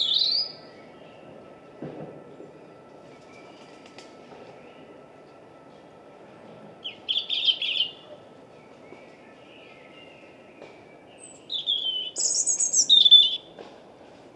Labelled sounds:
European Robin (Erithacus rubecula)
- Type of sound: song